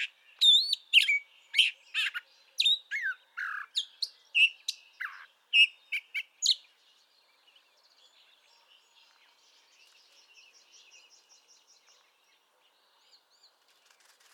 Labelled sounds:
Ocellated Thrasher (Toxostoma ocellatum)
- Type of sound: song